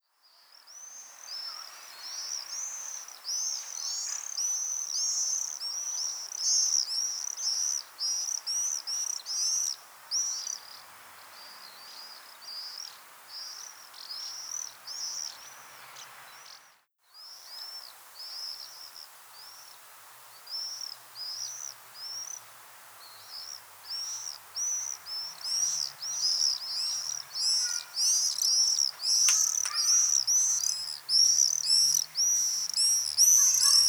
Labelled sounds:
Common Swift (Apus apus)
- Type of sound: flight call
- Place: Tartu, Tartu City, Tartu maakond, Estonia
- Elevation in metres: 70
- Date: 2020-08-07 21:00